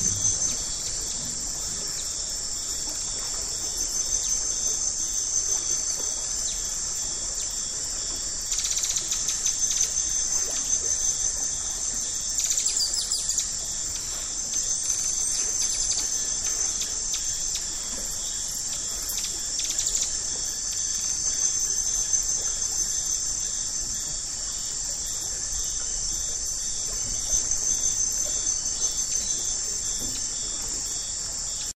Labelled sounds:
Fiery Topaz (Topaza pyra)
- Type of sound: call